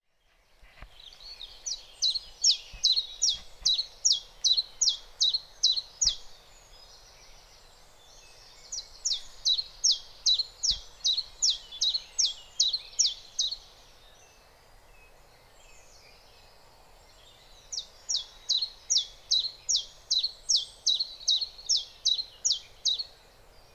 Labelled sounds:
Common Chiffchaff (Phylloscopus collybita)
- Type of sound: song
- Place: Northaw, Herts, United Kingdom
- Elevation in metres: 120
- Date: 2024-03-18 06:05